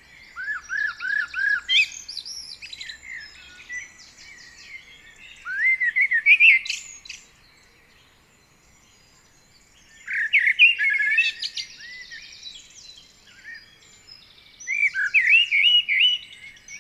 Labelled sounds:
Common Blackbird (Turdus merula)